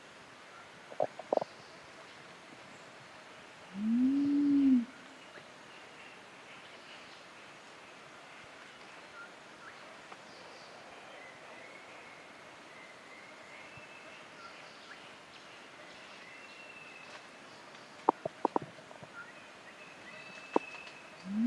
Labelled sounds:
Green Imperial Pigeon (Ducula aenea)
- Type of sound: call
- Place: Maurole, Kabupaten Ende, Nusa Tenggara Timur, Indonesia
- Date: 1998-09-01